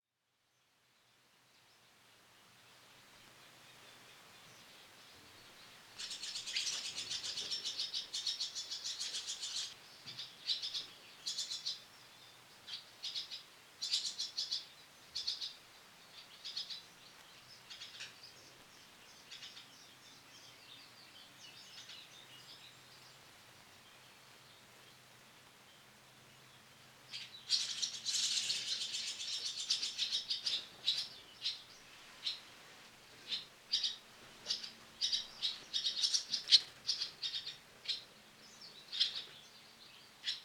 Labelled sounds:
Barn Swallow (Hirundo rustica)
- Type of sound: begging call, call
- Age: juvenile
- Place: Hijken, Midden-Drenthe, Drenthe, Netherlands
- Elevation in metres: 20
- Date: 2022-06-26 7:43